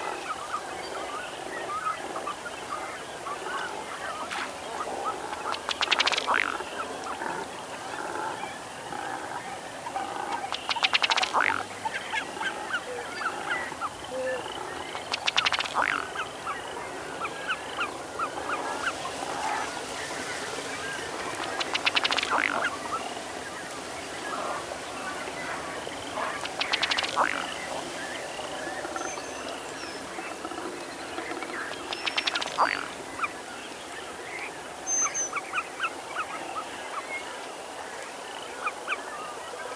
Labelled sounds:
Ruddy Duck (Oxyura jamaicensis)
- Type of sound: call